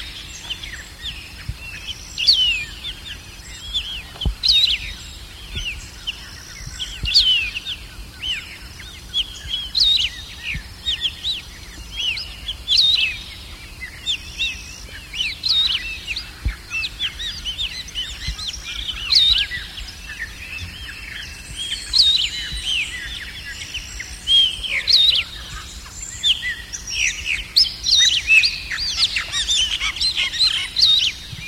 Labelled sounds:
Wedge-tailed Grass Finch (Emberizoides herbicola)
- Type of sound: song